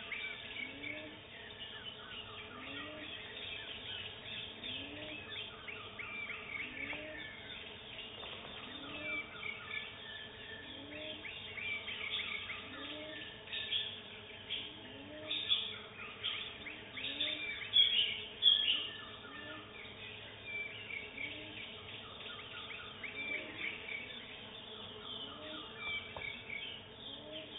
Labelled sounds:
Lemon Dove (Columba larvata)
- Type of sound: call